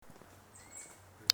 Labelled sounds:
Jamaican Pewee (Contopus pallidus)
- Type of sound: song
- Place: Blue Mountains National Park, Woodside, Hardwar Gap, Saint Andrew Parish, Jamaica
- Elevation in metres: 1500
- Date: 2015-01-13 11:00